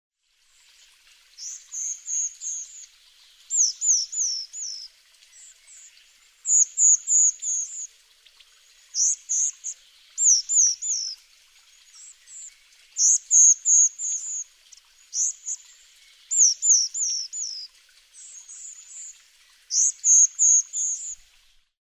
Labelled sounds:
Common Jery (Neomixis tenella)
- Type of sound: song
- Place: Ranomafana National Park, Fianarantsoa, Madagascar
- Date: 2012-10-21 06:00